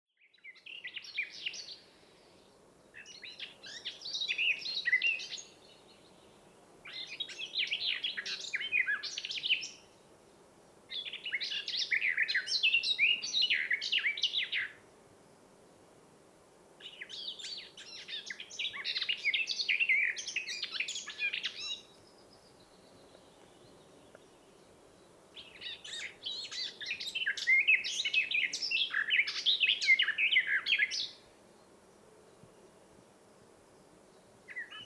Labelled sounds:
Garden Warbler (Sylvia borin)
- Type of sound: song
- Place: Høsbjør, Ringsaker, County of Hedmark, Norway
- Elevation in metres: 150
- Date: 2016-07-04 11:30